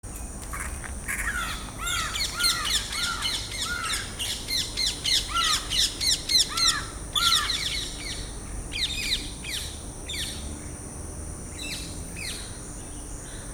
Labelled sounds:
Rose-ringed Parakeet (Psittacula krameri)
- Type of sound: call
- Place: Bardez (near Calangute), North Goa, Goa, India
- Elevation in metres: 10
- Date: 2014-11-13 10:00